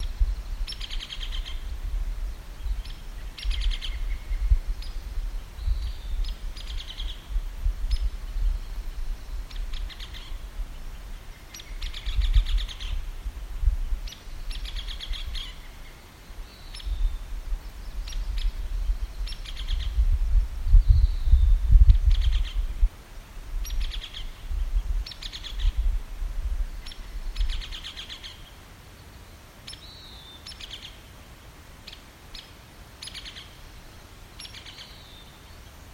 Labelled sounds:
Hairy Woodpecker (Leuconotopicus villosus)
- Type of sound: alarm call
- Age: adult
- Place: Sisters, Deschutes County, Oregon, United States
- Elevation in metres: 1400
- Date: 2020-06-05 10:23
- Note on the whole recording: The bird was calling from about 50-60 feet up. There was a nest in a different tree about 100 feet away. Recorded with Voice Record Pro on iPhone7, normalized to -3dB and converted to mp3. Beginning and end trimmed to remove noises by the recordist but otherwise no modifications